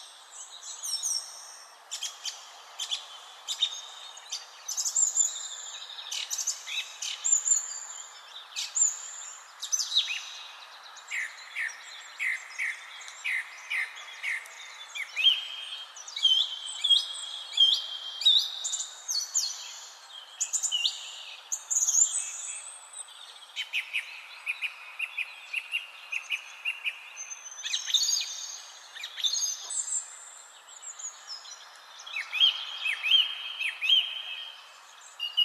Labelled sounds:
Song Thrush (Turdus philomelos)
- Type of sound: song